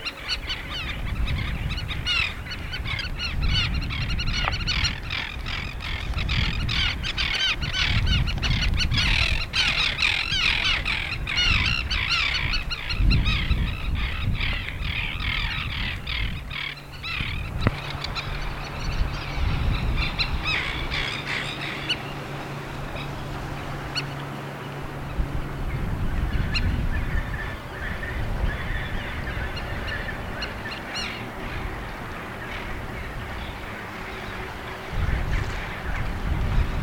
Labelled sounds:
Antarctic Tern (Sterna vittata)